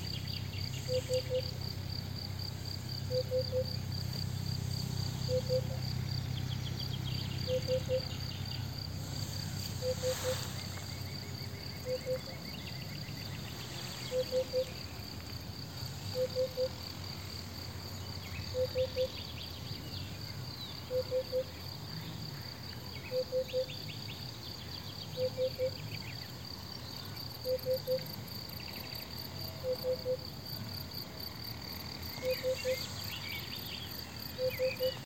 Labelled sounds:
Eurasian Hoopoe (Upupa epops)
- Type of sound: song